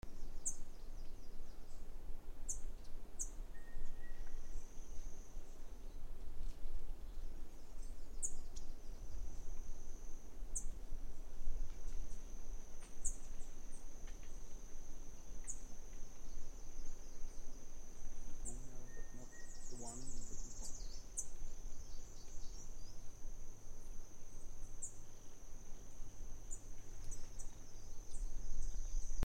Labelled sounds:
Flame-faced Tanager (Tangara parzudakii)
- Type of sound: call
- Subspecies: lunigera
- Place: Waterfall Road, Mindo, Pichincha, Ecuador
- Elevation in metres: 1300
- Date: 2009-10-21 08:30